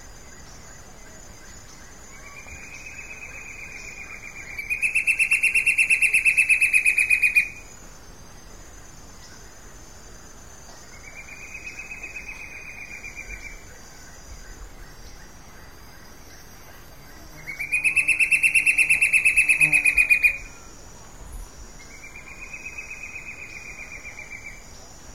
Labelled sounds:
East Amazonian Fire-eye (Pyriglena leuconota)
- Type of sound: song